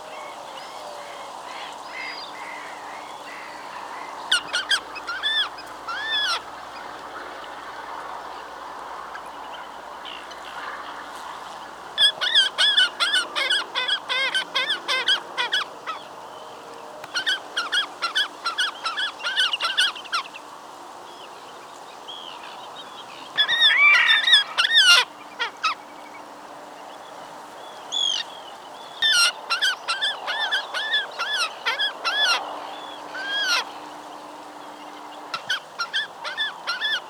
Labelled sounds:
Horned Grebe (Podiceps auritus)